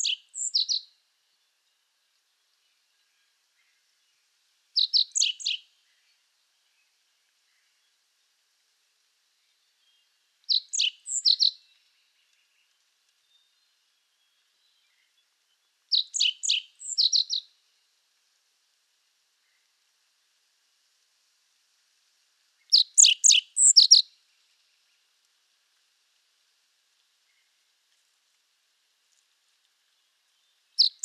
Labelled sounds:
Rusty Sparrow (Aimophila rufescens)
- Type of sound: song